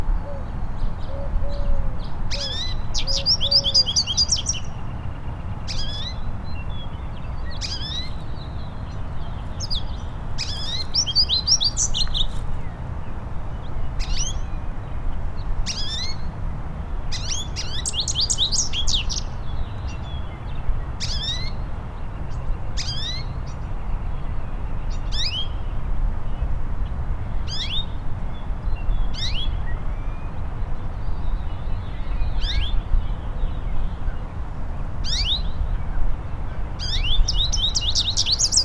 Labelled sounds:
American Goldfinch (Spinus tristis)
- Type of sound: song
- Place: Environmental Learning Center, Fort Collins, Larimer Cty., Colorado, United States
- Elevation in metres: 1488
- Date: 2012-04-10
- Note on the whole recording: singing from a juniper near the manager's house at the complex. song is a mix short whistles and longer jumbled phrasings